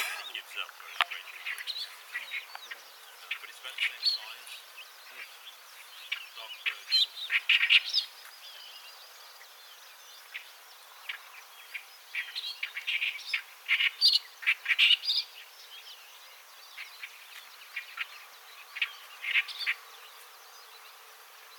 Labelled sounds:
Clamorous Reed Warbler (Acrocephalus stentoreus)
- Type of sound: song